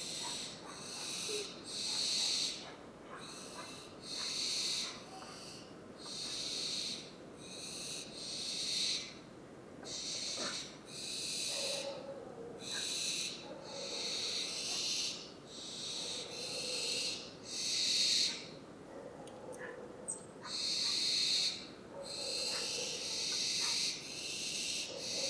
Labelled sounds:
Western Barn Owl (Tyto alba)